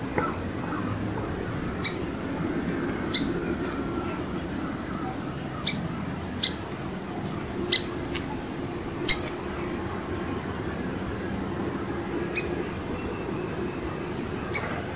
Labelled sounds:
Golden Grosbeak (Pheucticus chrysogaster)
- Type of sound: alarm call
- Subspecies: chrysogaster
- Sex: female
- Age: adult
- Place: Piñas, Piñas, El Oro, Ecuador
- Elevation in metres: 1100
- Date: 2012-06-26 10:30
- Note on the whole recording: This recording was uploaded to be linked with an article about the nest of. P. c. chrysogaster. These are de calls delivered by a mother after flushing from her nest occupied by her two chicks. Some noise reduction was applied